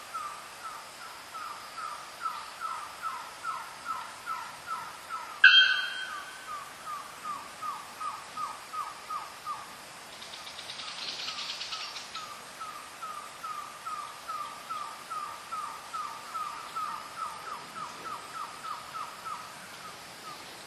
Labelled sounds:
Bare-throated Bellbird (Procnias nudicollis)
- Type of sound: song